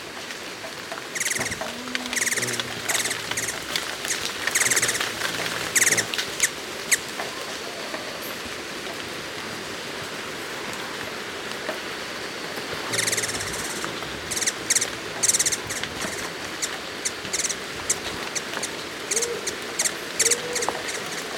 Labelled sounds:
Peruvian Racket-tail (Ocreatus peruanus)
- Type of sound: flight call
- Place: Plataforma, San Martin, Peru
- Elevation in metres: 1600
- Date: 2022-11-10 06:00